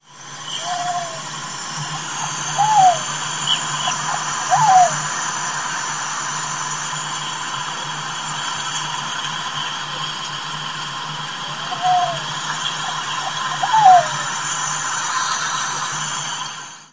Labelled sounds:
Bare-eyed Pigeon (Patagioenas corensis)
- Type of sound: song
- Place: Aruba, Netherlands Antilles, Netherlands
- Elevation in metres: 5
- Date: 2012-05-28